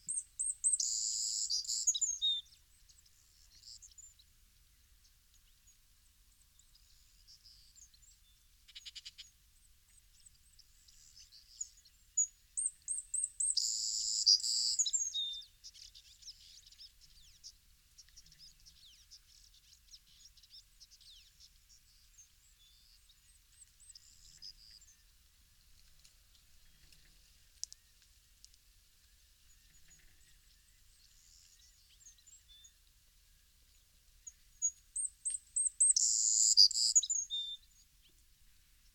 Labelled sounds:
Savannah Sparrow (Passerculus sandwichensis)
- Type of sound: song